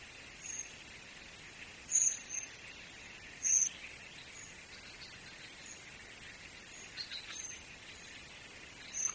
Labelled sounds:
Blue-eared Kingfisher (Alcedo meninting)
- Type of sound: call
- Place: Way Kambas NP, Lampung, Sumatra, Indonesia
- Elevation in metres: 30
- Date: 2015-03-07 17:00